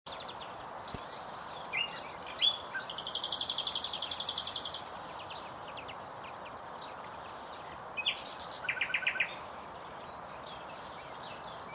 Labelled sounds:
Common Nightingale (Luscinia megarhynchos)
- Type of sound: song
- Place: parque del alamillo, sevilla, andalucía, Spain
- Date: 2015-04-29